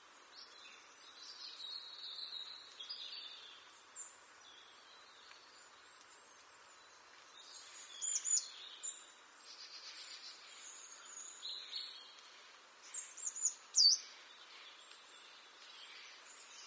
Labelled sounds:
Coal Tit (Periparus ater)
- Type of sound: song